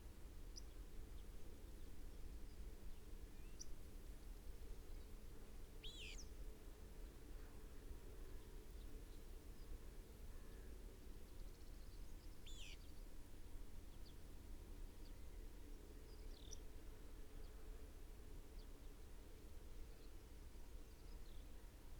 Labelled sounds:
Corn Bunting (Emberiza calandra)
- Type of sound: call